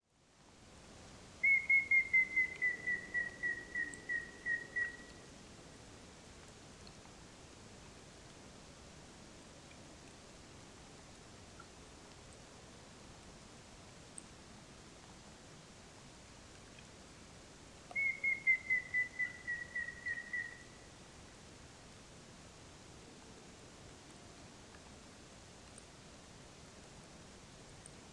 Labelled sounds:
Grey-headed Woodpecker (Picus canus)
- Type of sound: song
- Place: Överrödå, Umeå, Västerbottens län, Sweden
- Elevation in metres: 280
- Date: 2024-02-21 07:00
- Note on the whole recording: SNR 34dB (ISO/ITU)